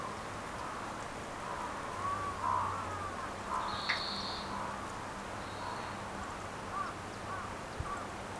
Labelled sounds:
Grey-capped Greenfinch (Chloris sinica)
- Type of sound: call
- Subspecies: minor
- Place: Nantan, Kyoto, Japan
- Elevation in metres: 260
- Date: 2013-03-05 12:46
- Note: The buzzing call between 3,000-5,500Hz